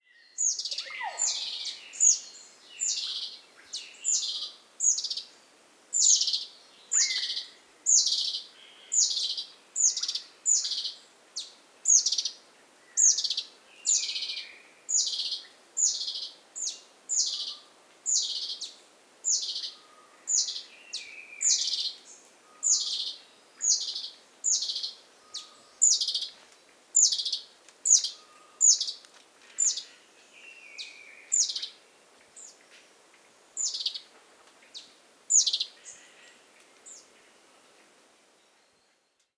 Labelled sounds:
Mountain Wren (Troglodytes solstitialis)
- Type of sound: call
- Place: Cabañas San Isidro, Cosanga, Napo, Ecuador
- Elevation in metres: 2100
- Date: 2015-02-26 07:30
- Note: Same bird as XC217830. Sennheiser ME66 +FEL 3.5 MX + Sony M10; high-pass filter (1500Hz, 6dB)